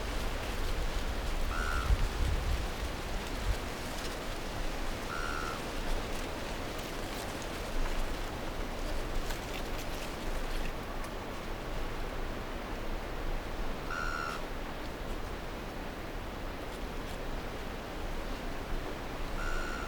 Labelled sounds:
Northern Bentbill (Oncostoma cinereigulare)
- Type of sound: song
- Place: Cayo; Moonracer Farm, Belize
- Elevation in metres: 285
- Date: 2016-05-13 14:00